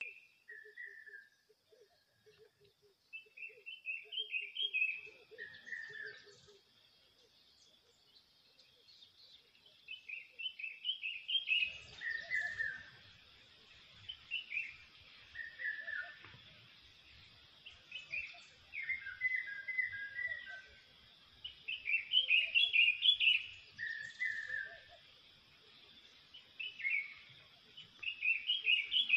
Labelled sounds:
Rüppell's Robin-Chat (Cossypha semirufa)
- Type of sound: call, imitation, song, mimicry/imitation
- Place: Mandegee farm, oloitoktok, Kenya
- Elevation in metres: 1500
- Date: 2022-04-07 9:19